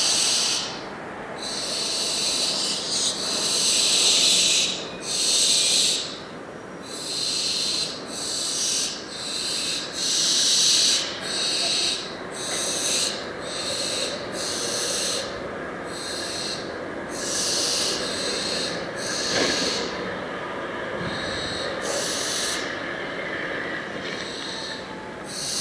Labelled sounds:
Western Barn Owl (Tyto alba)